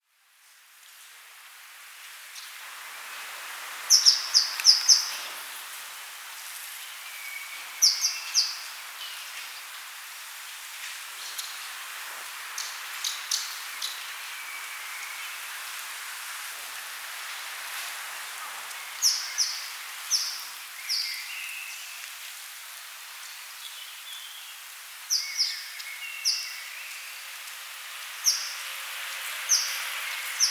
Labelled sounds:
Eurasian Crag Martin (Ptyonoprogne rupestris)
- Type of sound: call
- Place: Verona, Provincia di Verona, Veneto, Italy
- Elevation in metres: 60
- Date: 2019-03-17 09:00